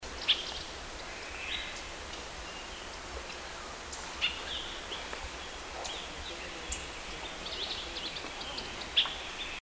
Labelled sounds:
Elegant Euphonia (Chlorophonia elegantissima)
- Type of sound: call
- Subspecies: elegantissima
- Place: Finca Las Nubes, overlook 2, Guatemala
- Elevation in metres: 1500
- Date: 2013-03-07 10:00
- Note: A male calling from the edge of the forest